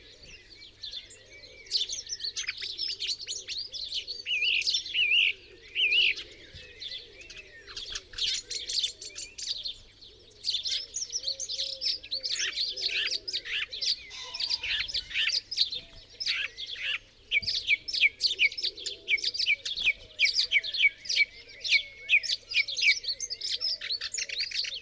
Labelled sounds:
Song Thrush (Turdus philomelos)
- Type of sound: song
- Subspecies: clarkei
- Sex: male
- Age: adult
- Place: Ryedale District, (near Helperthorpe), North Yorkshire, England, United Kingdom
- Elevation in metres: 80
- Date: 2021-05-15 06:02
- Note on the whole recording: Blue tit ... call ... song ... dpa 4060s clipped to twigs to Zoom H5 ... extended unattended recording ... time edited ... background noise